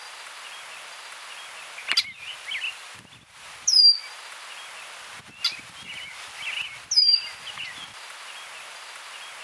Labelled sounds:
Red-winged Blackbird (Agelaius phoeniceus)
- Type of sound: call
- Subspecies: phoeniceus
- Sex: female
- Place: Cape Cod (near Barnstable), Barnstable County, Massachusetts, United States
- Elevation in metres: 0
- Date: 2019-06-16 16:00
- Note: Two calls from single individual in vegetation close to edge of lagoon